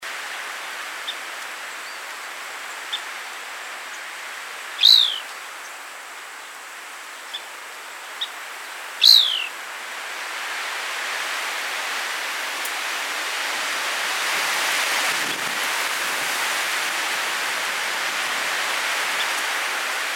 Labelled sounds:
Couch's Kingbird (Tyrannus couchii)
- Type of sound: call
- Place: Edinburg, Hidalgo, Texas, United States
- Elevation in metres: 20
- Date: 2014-12-26 10:00